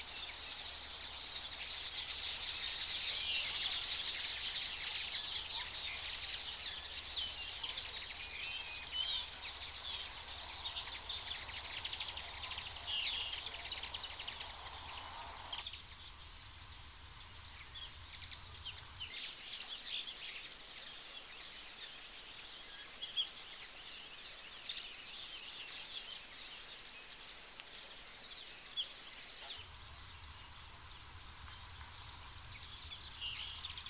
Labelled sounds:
Common Linnet (Linaria cannabina)